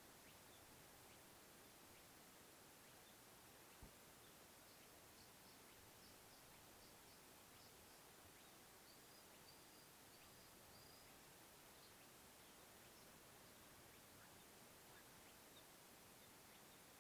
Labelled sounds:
Spotted Crake (Porzana porzana)
- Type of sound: song